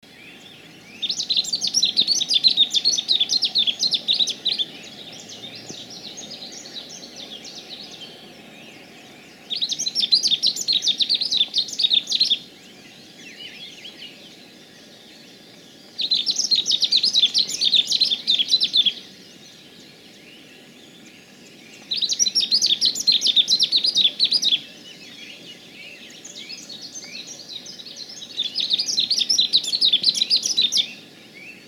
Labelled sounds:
Chestnut-faced Babbler (Zosterornis whiteheadi)
- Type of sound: song
- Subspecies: whiteheadi
- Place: Luzon; Mt. Polis, Philippines
- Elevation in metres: 1900
- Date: 2015-03-27 06:00
- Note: Singing from the middle of a large bush. Another bird also singing